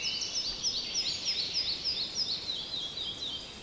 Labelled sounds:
Red-breasted Flycatcher (Ficedula parva)
- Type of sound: song
- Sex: male
- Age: adult
- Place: Gmina Purda, Olsztynski, warmińsko-mazurskie, Saplaty, Poland
- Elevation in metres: 160
- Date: 2019-06-02 08:00
- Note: < 2 years